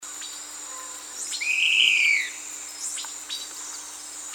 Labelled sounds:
Yellow-bellied Elaenia (Elaenia flavogaster)
- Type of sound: call
- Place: Serra do Navio, AP, Brazil
- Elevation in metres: 170
- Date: 2000-11-30 17:59
- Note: Beside Perimetral Norte - roadside scrub in cleared forest